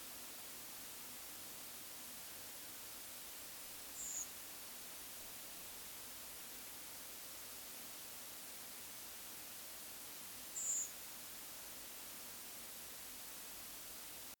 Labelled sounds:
Redwing (Turdus iliacus)
- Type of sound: nocturnal flight call
- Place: Maresme (near El Masnou), Barcelona, Catalunya, Spain
- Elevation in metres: 40
- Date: 2020-11-08 02:30